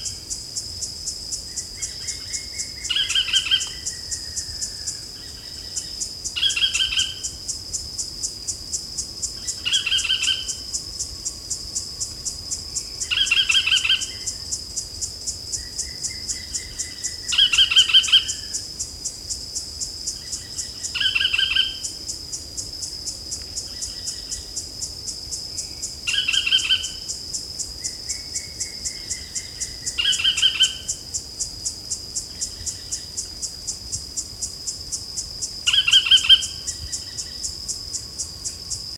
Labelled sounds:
White-eyed Foliage-gleaner (Automolus leucophthalmus)
- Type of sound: song